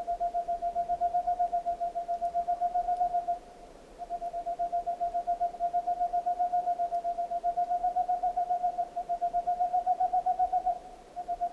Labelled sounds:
Boreal Owl (Aegolius funereus)